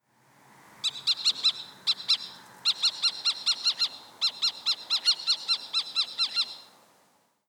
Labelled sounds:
Little Owl (Athene noctua)
- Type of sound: alarm call
- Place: Villeneuve-sur-Vère, Tarn, Occitanie, France
- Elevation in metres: 280
- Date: 2020-08-06 05:00